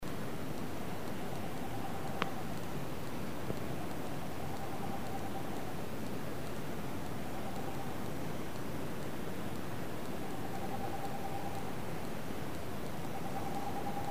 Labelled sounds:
Boreal Owl (Aegolius funereus)
- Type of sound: song
- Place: Cold Lake, Alberta, Canada
- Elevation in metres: 550
- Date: 2016-06-08 00:16